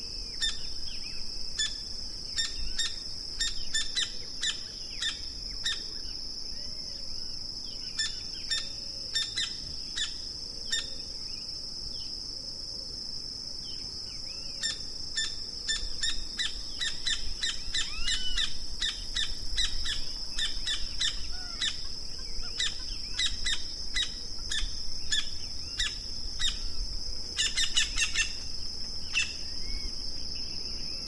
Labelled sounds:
Campo Flicker (Colaptes campestris)
- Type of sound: call